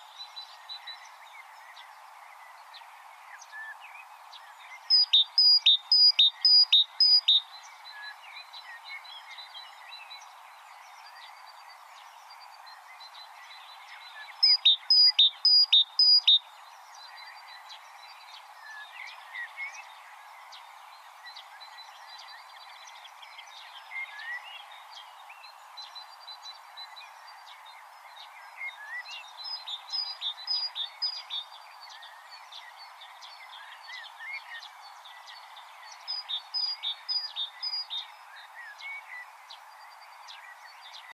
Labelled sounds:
Great Tit (Parus major)
- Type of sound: song